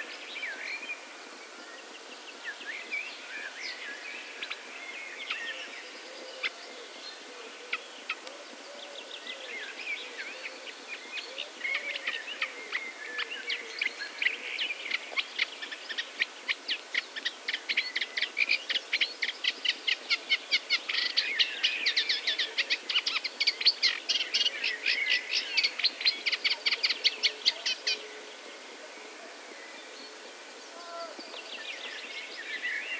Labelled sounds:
Eurasian Reed Warbler (Acrocephalus scirpaceus)
- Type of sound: song